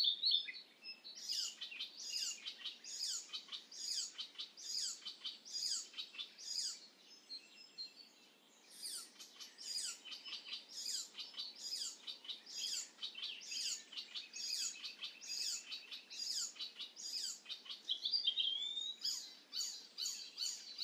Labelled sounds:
Icterine Warbler (Hippolais icterina)
- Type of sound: song